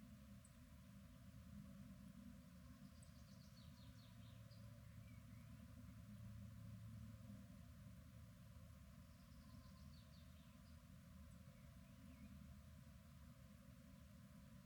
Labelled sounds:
Song Thrush (Turdus philomelos)